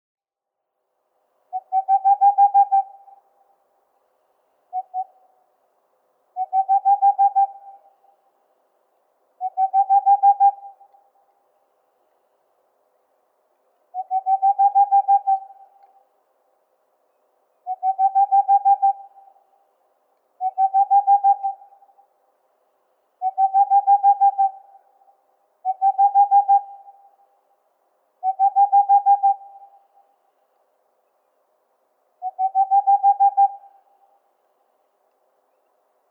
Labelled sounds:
Boreal Owl (Aegolius funereus)
- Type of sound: song
- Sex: male
- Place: Løten, Hedmark, Norway
- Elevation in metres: 220
- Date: 2014-03-02 23:00